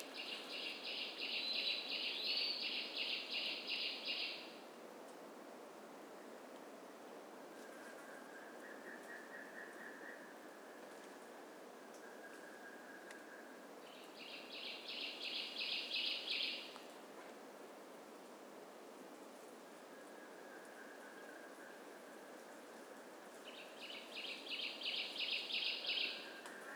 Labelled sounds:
Evergreen Forest Warbler (Bradypterus lopezi)
- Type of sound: song
- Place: Wumingu (near Wundanyi), Wundanyi, Taita-Taveta County, Kenya
- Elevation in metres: 1800
- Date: 2023-08-18 09:30